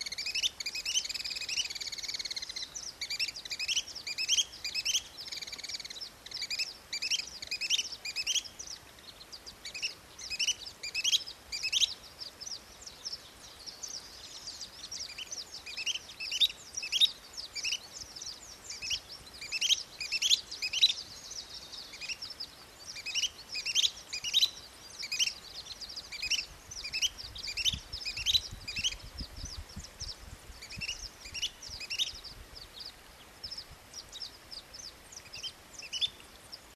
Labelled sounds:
Mouse-colored Thistletail (Asthenes griseomurina)
- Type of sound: call